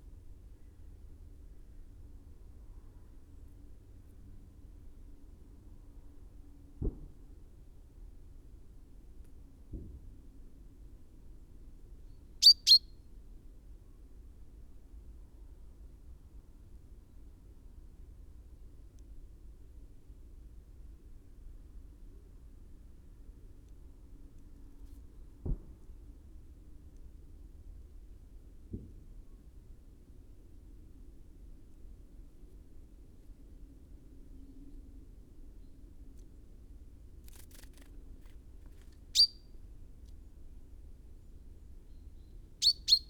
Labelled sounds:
Common Chaffinch (Fringilla coelebs)
- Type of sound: call